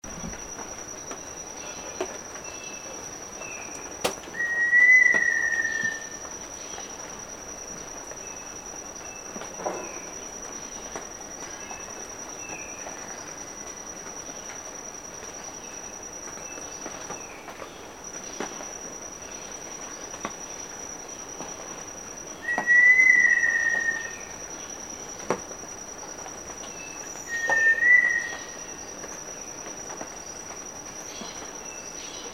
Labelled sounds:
Little Tinamou (Crypturellus soui)
- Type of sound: song
- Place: Pichincha: Río Guaycuyacu, Ecuador
- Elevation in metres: 550
- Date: 2022-02-28 07:03